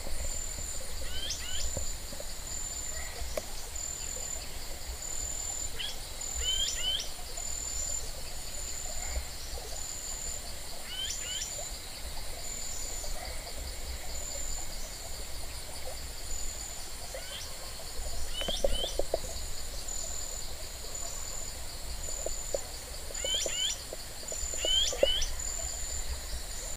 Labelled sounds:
Buff-vented Bulbul (Iole crypta)
- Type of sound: call